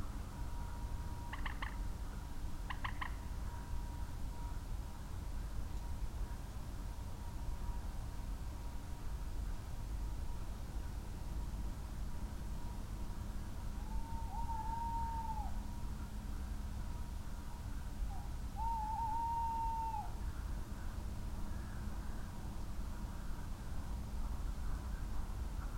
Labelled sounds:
Common Moorhen (Gallinula chloropus)